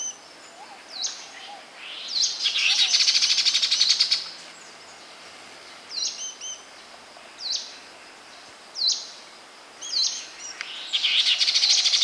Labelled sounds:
Chestnut-capped Babbler (Timalia pileata)